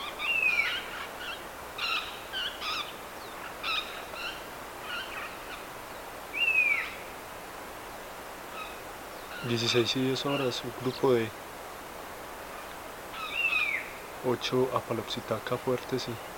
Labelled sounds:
Fuertes's Parrot (Hapalopsittaca fuertesi)